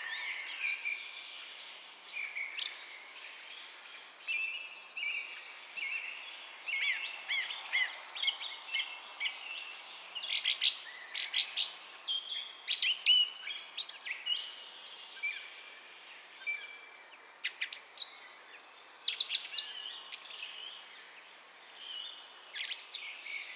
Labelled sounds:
Song Thrush (Turdus philomelos)
- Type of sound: song